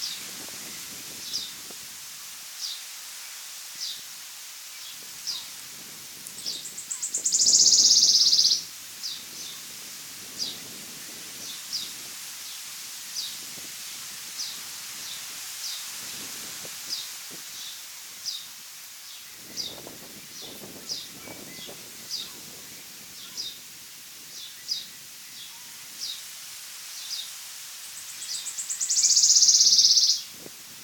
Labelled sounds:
Wood Warbler (Phylloscopus sibilatrix)
- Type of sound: song